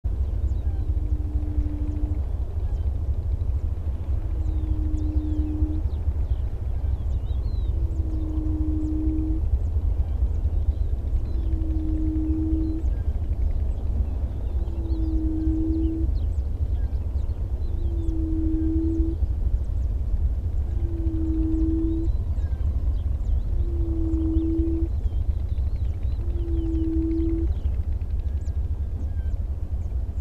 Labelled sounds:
Common Buttonquail (Turnix sylvaticus)
- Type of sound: song
- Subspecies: sylvaticus
- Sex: female
- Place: sidi moussa-oualidia, el jadida, marruecos, Morocco
- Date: 2017-06-19
- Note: Sesión 3 de canto de una hembra. El ejemplar estaba muy activo cantando cada 2 o 3 minutos, algo poco usual, y lo hizo desde el amanecer hasta media mañana. El torillo andaluz tiene una interesante inversión en los papeles sexuales poco frecuente en las aves, ya que la hembra, que es más colorida y casi un tercio mayor que el macho, canta y defiende el territorio mientras que él es quien incuba y cuida de los polluelos